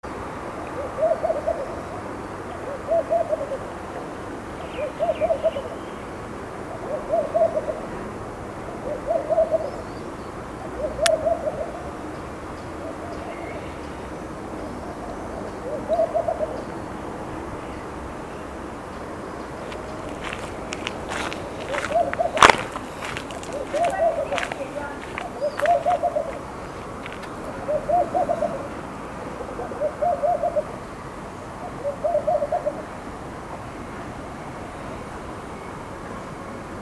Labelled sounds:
Laughing Dove (Spilopelia senegalensis)
- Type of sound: song
- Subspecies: ermanni
- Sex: male
- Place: Tashkent, Tashkent Province, Uzbekistan
- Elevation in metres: 440
- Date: 2014-05-12 05:00